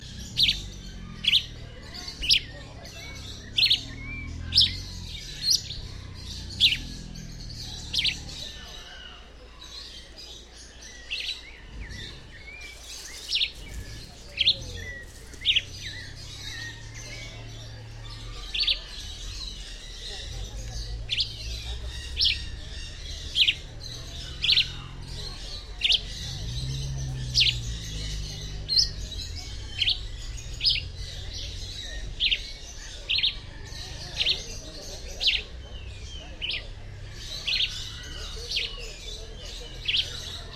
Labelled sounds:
Yellow-green Vireo (Vireo flavoviridis)
- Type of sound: song
- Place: El papalo Coquimatlán, Colima, Mexico
- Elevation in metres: 260
- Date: 2016-05-18 12:00